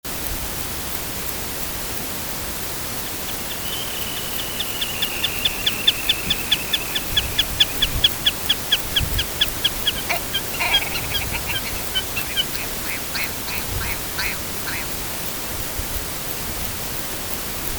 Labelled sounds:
Common Snipe (Gallinago gallinago)
- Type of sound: call
- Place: Skaw, Whalsay, Shetland, Scotland, United Kingdom
- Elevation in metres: 30
- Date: 2021-06-03 02:39